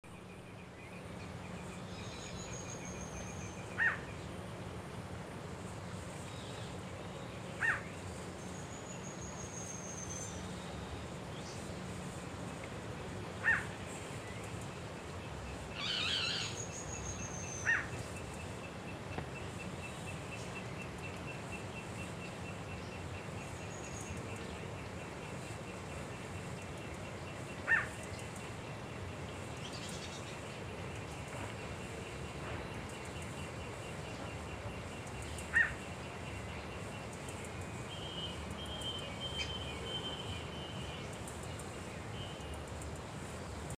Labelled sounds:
Bar-crested Antshrike (Thamnophilus multistriatus)
- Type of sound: call
- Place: Arbalaez (Cundinamarca), en la finca El Placer, Colombia
- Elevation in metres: 1980
- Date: 2005-11-18 08:55